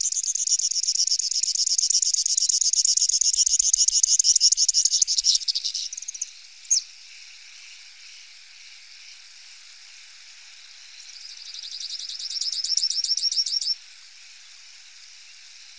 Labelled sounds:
Grassland Yellow Finch (Sicalis luteola)
- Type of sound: song